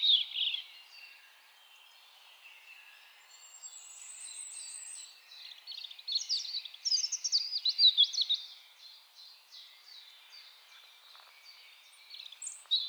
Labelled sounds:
European Robin (Erithacus rubecula)
- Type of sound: song